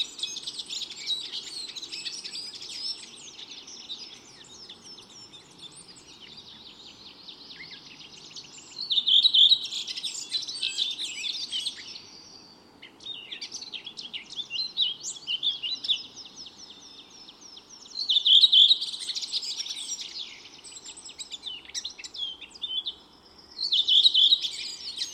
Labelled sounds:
Redwing (Turdus iliacus)
- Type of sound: song